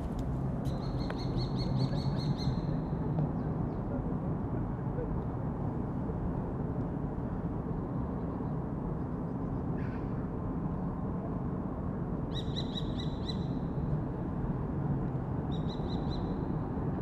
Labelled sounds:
Common Kestrel (Falco tinnunculus)
- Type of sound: flight call
- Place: L'vivs'ka city council (near L'viv), Lviv Oblast, Ukraine
- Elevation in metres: 340
- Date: 2023-09-13 06:30